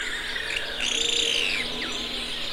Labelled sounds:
Pale-eyed Pygmy Tyrant (Atalotriccus pilaris)
- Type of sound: song
- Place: Canoabo area, Carabobo, Venezuela
- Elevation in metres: 200
- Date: 1997-03-16 10:00
- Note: ID certainty 100%. (Archiv. tape 56 side A track 35 seq. A)